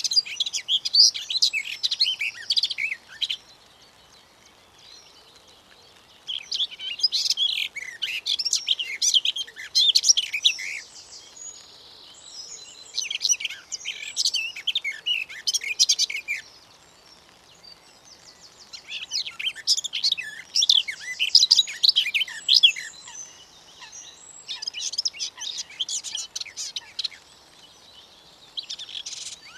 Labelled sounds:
Garden Warbler (Sylvia borin)
- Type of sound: Song and subsong